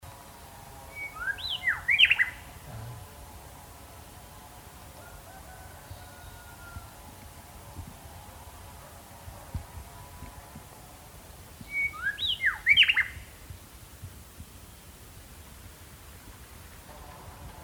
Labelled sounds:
Whiskered Wren (Pheugopedius mystacalis)
- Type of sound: song
- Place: Risaralda: Fizebar, Retiro (near Medellín), Colombia
- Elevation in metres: 2300
- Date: 1994-06-13 08:30
- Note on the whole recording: Semi-humid secondary forest admixed with pasture. Ref.: NK LXXXA 414-420, -422, 424-434, 442-450